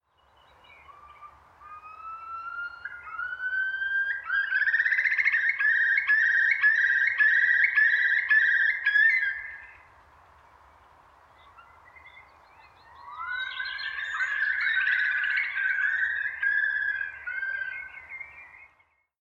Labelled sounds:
Eurasian Curlew (Numenius arquata)
- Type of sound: song
- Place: Väster-Stormyran, Lycksele, Västerbottens, Sweden
- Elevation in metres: 460
- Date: 2020-05-25 21:00